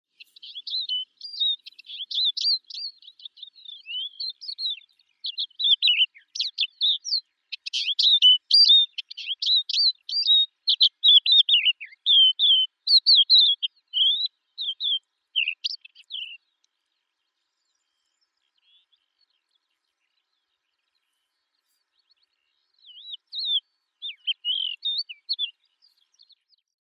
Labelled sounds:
Crested Lark (Galerida cristata)
- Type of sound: song
- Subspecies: cristata
- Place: Gmina Witkowo (near Witkowo), Powiat gnieźnieński, Wielkopolskie, Poland
- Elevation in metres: 120
- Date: 2020-05-04 13:00